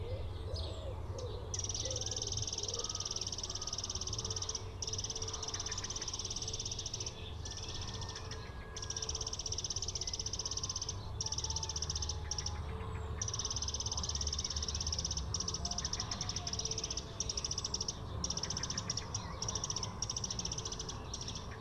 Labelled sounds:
Eurasian Wren (Troglodytes troglodytes)
- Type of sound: alarm call, call
- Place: Jullouville, Manche, Normandie, France
- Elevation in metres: 90
- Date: 2021-03-30 12:00